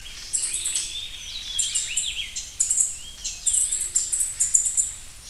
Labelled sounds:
Common Bush Tanager (Chlorospingus flavopectus)
- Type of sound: call
- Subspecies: dwighti
- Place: Lagos de Montebello, Chiapas, Mexico
- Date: 2003-04-12 08:30
- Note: ID certainty 100%. (Archiv. tape 164 side B track 32 seq. A)